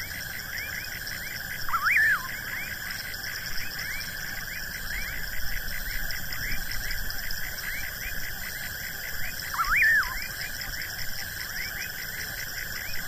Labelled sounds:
Pauraque (Nyctidromus albicollis)
- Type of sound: song